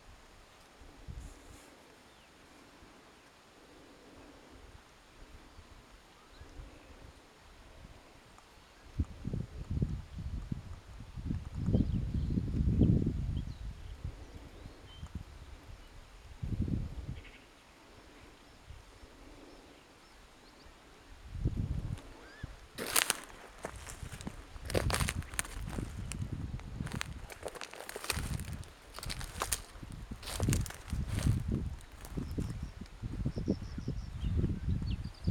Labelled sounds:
Bluethroat (Luscinia svecica)
- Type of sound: song